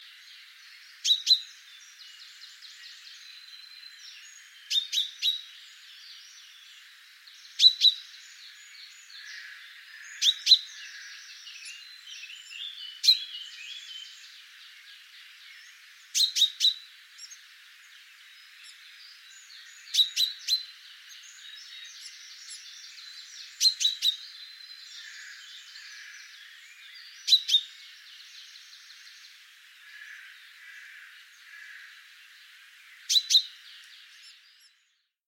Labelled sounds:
Common Chaffinch (Fringilla coelebs)
- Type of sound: call
- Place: Bern BE, Switzerland
- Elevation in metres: 550
- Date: 2014-04-10 06:30